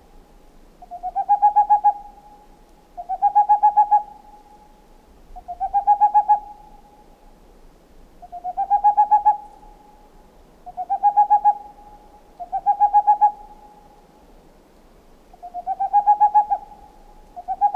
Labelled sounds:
Boreal Owl (Aegolius funereus)
- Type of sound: song